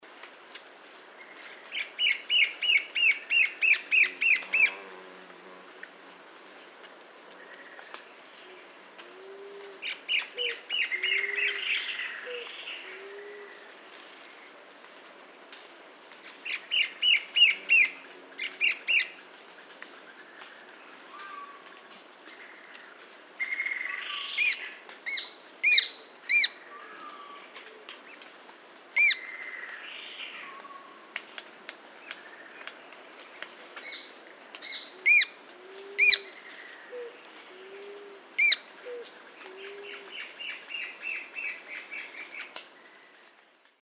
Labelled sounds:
Silvery-flanked Antwren (Myrmotherula luctuosa)
- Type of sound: call, song
- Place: Estação Ecológica de Murici, Alagoas, Brazil
- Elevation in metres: 550
- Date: 2004-03-21 07:04
- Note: Humid forest. Song by male followed by loud calls by female and one or two quiet calls by male. This is Call A in our DVD-ROM 'Birds of Brazil'